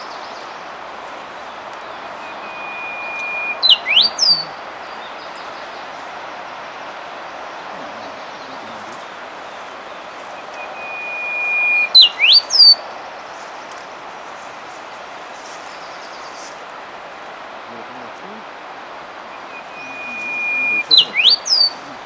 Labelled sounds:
Brown-flanked Bush Warbler (Horornis fortipes)
- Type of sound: song
- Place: Balang Shan Road, Wolong, Sichuan, China
- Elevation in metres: 3600
- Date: 2016-06-04 10:30